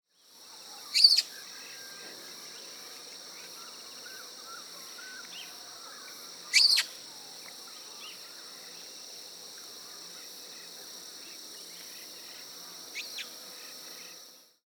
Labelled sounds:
White-bellied Cuckooshrike (Coracina papuensis)
- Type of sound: call
- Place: Georgetown, Etheridge Shire, Queensland, Australia
- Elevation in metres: 260
- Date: 2022-02-01 08:30